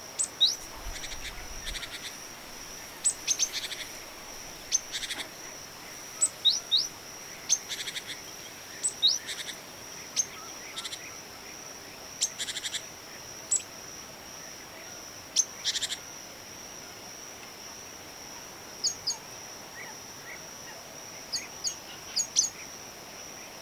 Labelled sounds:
Great Tit (Parus major)
- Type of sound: song